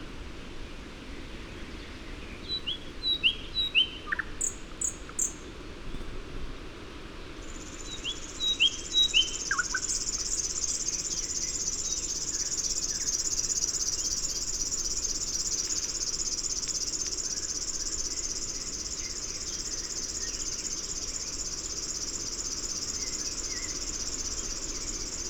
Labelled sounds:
Thrush Nightingale (Luscinia luscinia)
- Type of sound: song